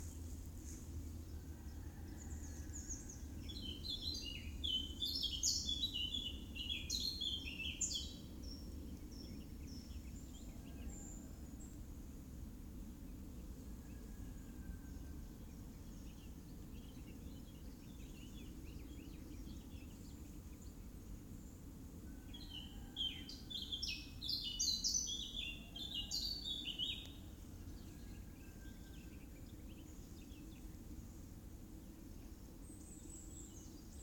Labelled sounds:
Eurasian Blackcap (Sylvia atricapilla)
- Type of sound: song
- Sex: male
- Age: adult
- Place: Bornem Kinderboerderij (near Bornem), Antwerpen, Vlaams Gewest, Belgium
- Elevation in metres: 10
- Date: 2022-07-17 07:00
- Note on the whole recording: recorded with Recforge II Pro on smartphone. Another bird was singing in the distance, barely audible on recording